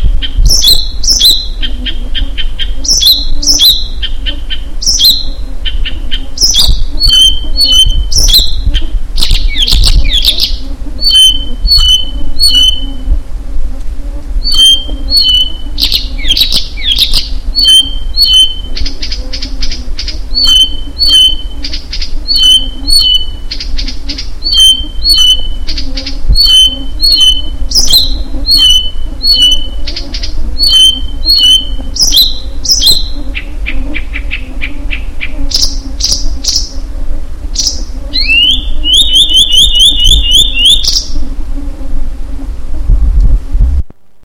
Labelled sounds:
Blyth's Reed Warbler (Acrocephalus dumetorum)
- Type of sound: song